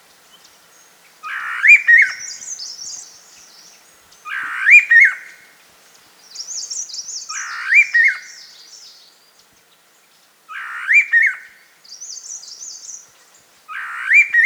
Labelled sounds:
Silver-eared Laughingthrush (Trochalopteron melanostigma)
- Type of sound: song
- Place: Doi Inthanon National Park, Summit, Thailand
- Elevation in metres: 2500
- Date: 1986-01-25 09:00
- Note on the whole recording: In forest around marsh area at summit